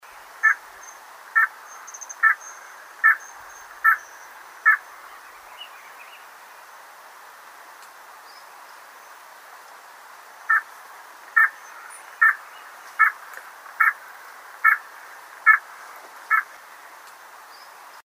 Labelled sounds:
Rio de Janeiro Antbird (Cercomacra brasiliana)
- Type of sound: song
- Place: Boa Nova wet forest, Bahia, Brazil
- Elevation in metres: 800
- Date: 2011-08-04